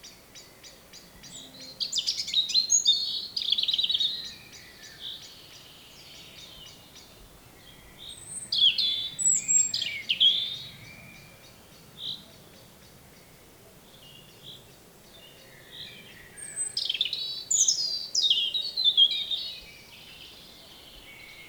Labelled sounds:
European Robin (Erithacus rubecula)
- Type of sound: song